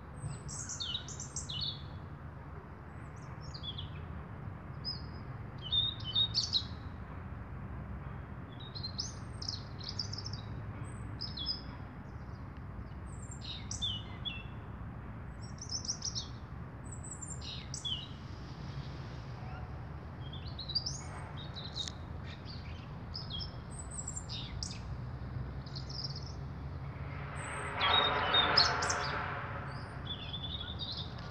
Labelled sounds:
European Robin (Erithacus rubecula)